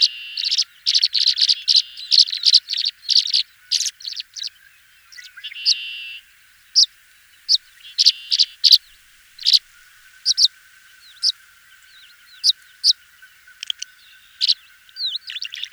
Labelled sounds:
Tree Swallow (Tachycineta bicolor)
- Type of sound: song